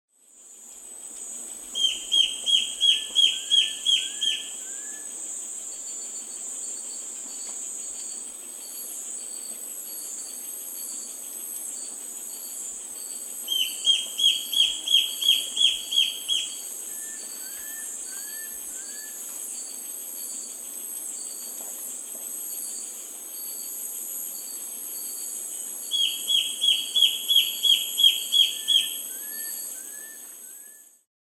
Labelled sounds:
Zeledon's Antbird (Percnostola zeledoni)
- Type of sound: song
- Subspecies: macrorhyncha
- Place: Esmeraldas: Playa de Oro, village and vicinity, Río Santiago, Ecuador
- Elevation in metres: 70
- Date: 1997-08-15